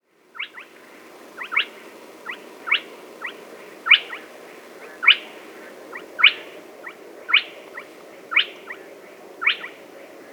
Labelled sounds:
Spotted Crake (Porzana porzana)
- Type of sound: song
- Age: adult
- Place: Haversjön, Björnlunda, Gnesta Municipality, Södermanland County, Sweden
- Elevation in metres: 10
- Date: 2022-04-28 22:30
- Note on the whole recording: 2 birds on the recording